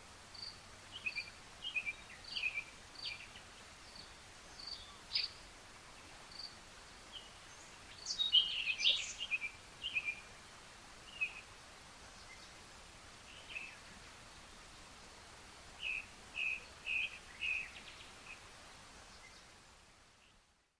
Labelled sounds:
Common Nightingale (Luscinia megarhynchos)
- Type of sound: song